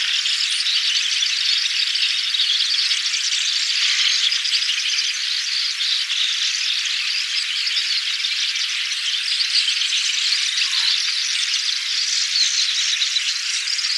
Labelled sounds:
Brewer's Sparrow (Spizella breweri)
- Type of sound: song
- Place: Armenta Well Rd., Organ Pipe Cactus National Monument, Pima County, Arizona, United States
- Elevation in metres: 500
- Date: 2013-03-13 07:30